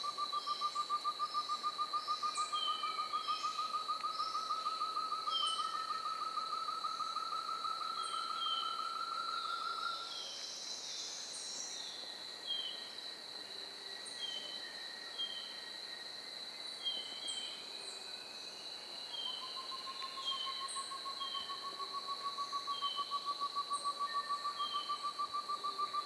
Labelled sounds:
Schwartz's Antthrush (Chamaeza turdina)
- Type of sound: song